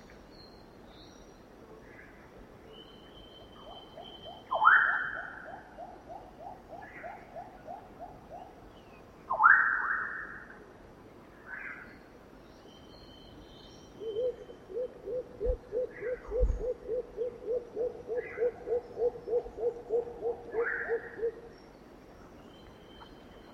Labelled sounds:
Claret-breasted Fruit Dove (Ptilinopus viridis)
- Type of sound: song
- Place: Buru, Indonesia
- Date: 1998-12-28
- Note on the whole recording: Previously published on AVoCet as AV4306. Certainty: not seen; matches description of this from Ambon in A guide to the birds of Wallacea. Not very like cuts on XC from New Guinea and eastward. ID determined by: slightly less than 100%. GPS: known to be from Mada area. noise reduction